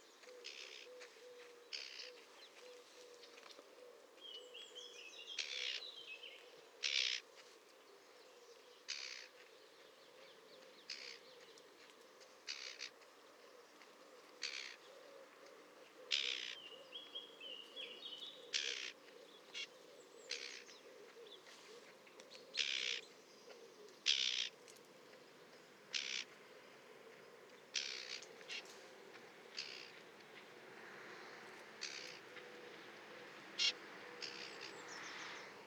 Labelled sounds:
Eurasian Reed Warbler (Acrocephalus scirpaceus)